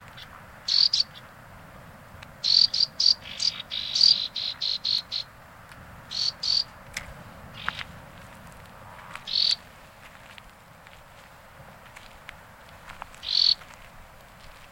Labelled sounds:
Graceful Prinia (Prinia gracilis)
- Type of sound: call
- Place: Wadi Darbat, Dhofar, Oman
- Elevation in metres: 280
- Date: 2013-02-07 18:00